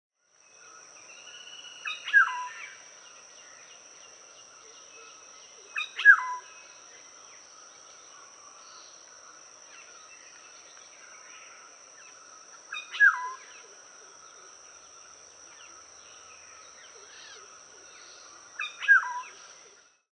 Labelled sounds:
Black-hooded Oriole (Oriolus xanthornus)
- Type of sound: song
- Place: Kitulgala village area, Sri Lanka
- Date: 2016-03-21 6:00